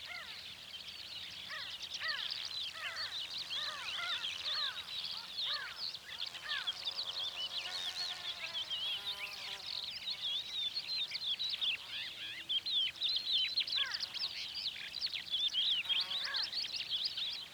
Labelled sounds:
Pin-tailed Sandgrouse (Pterocles alchata)
- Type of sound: flight call